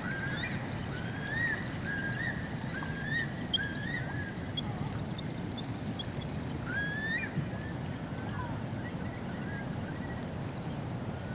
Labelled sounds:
Sandwich Tern (Thalasseus sandvicensis)
- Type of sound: nocturnal flight call